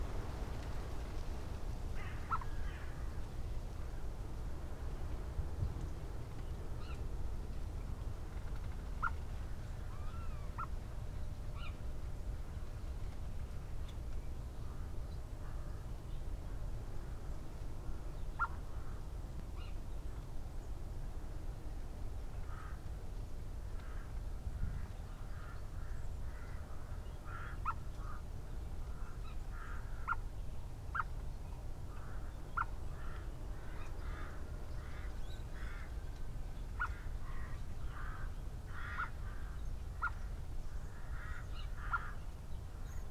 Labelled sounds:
Common Blackbird (Turdus merula)
- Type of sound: call, subsong
- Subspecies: merula
- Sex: male
- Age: adult
- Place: Ryedale District, (near Helperthorpe), North Yorkshire, England, United Kingdom
- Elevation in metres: 80
- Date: 2020-01-05 08:35
- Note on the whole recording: Blackbird call ... song ... SASS ... not filtered ... background noise ... taken from extended recording